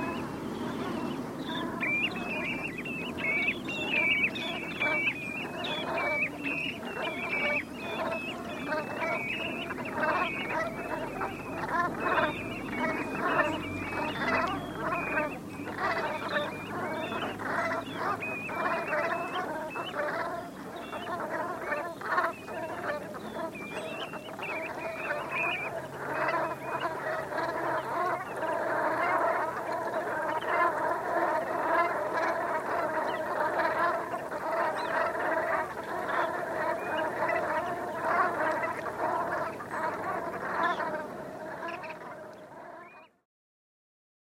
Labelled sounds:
Common Ringed Plover (Charadrius hiaticula)